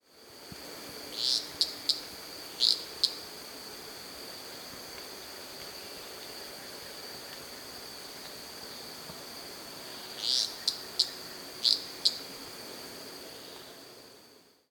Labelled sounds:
Eastern Dwarf Tree Frog (Litoria fallax)
- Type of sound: advertisement call
- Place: Julatten, Mareeba Shire, Queensland, Australia
- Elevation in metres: 400
- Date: 2014-12-29 22:30